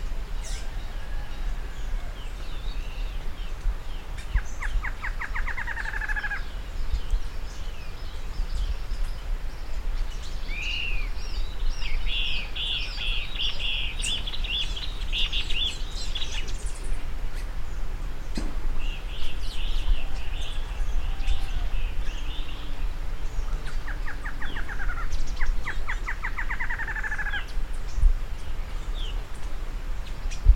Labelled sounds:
Bar-crested Antshrike (Thamnophilus multistriatus)
- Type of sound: song